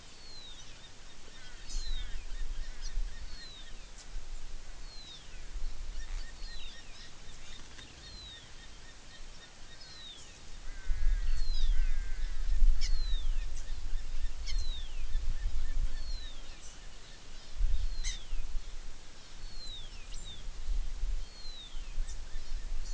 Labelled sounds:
Horsfield's Bronze Cuckoo (Chrysococcyx basalis)
- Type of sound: song
- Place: Stud Creek site#2, Sturt National Park (near Tibooburra), New South Wales, Australia
- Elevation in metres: 130
- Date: 2012-06-29 08:30
- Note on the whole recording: Recording taken from a static-sensor, identified from 'tagging' analysis only